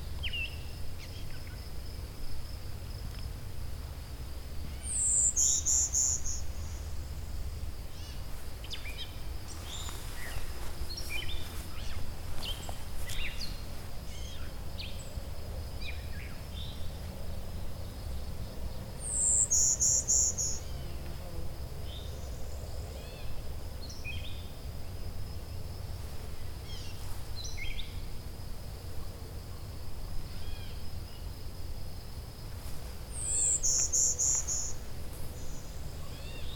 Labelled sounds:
Golden-winged Warbler (Vermivora chrysoptera)
- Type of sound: song